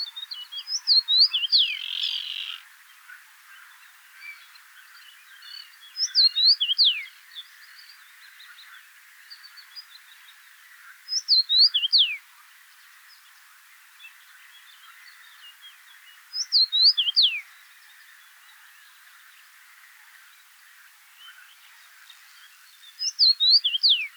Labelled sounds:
Common Rosefinch (Carpodacus erythrinus)
- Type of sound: song
- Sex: male
- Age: adult
- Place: Gmina Podegrodzie (near Podrzecze), nowosądecki, Małopolskie, Poland
- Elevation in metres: 300
- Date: 2020-06-20 06:30